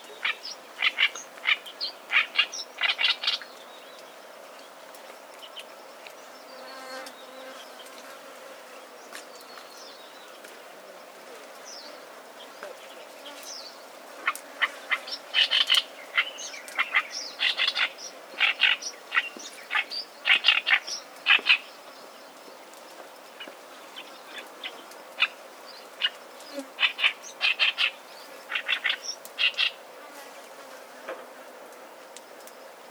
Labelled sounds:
Oriental Reed Warbler (Acrocephalus orientalis)
- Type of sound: song